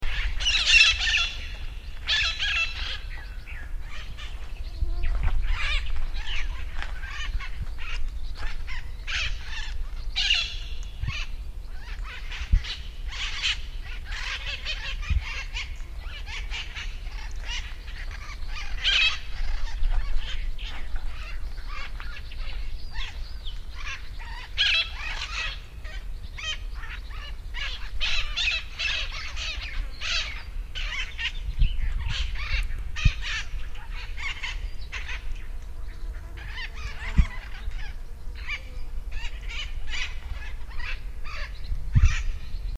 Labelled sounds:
Cordilleran Parakeet (Psittacara frontatus)
- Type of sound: calls during foraging
- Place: Balsas, Cajamarca, Peru
- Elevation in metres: 1000
- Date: 2006-10-02 14:00
- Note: A small flock foraging above Balsas, on the westside of the R Maranon